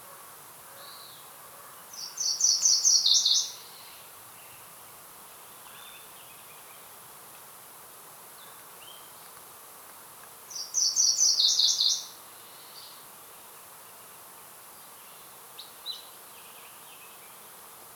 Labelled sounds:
MacGillivray's Warbler (Geothlypis tolmiei)
- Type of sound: song